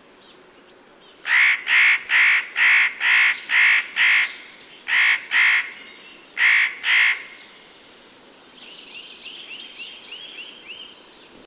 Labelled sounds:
Spotted Nutcracker (Nucifraga caryocatactes)
- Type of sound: call